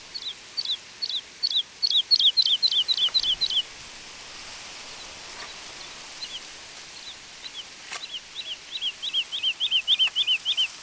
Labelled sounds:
Woodlark (Lullula arborea)
- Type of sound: song